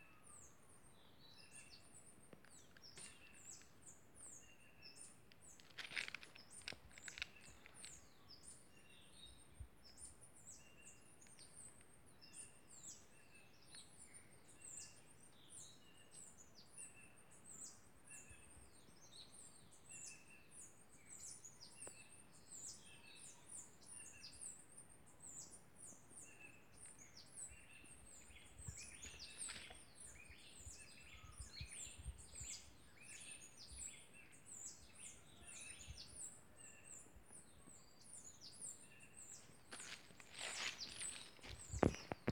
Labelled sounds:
Perija Brushfinch (Arremon perijanus)
- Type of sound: song